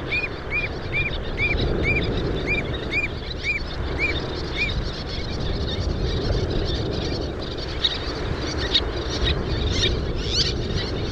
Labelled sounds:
Little Tern (Sternula albifrons)
- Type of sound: call